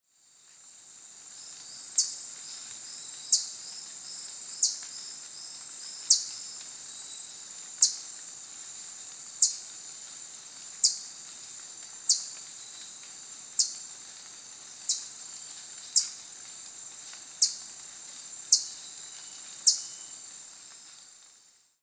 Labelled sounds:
Green Honeycreeper (Chlorophanes spiza)
- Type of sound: call, calls
- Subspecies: exsul
- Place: Esmeraldas: Corriente Grande, Río Guaduero, Ecuador
- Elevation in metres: 120
- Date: 2001-04-29